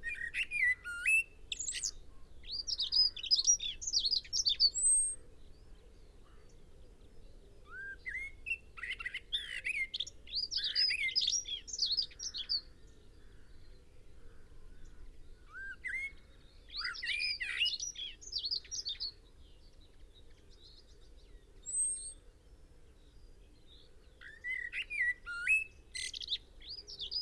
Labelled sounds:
Common Blackbird (Turdus merula)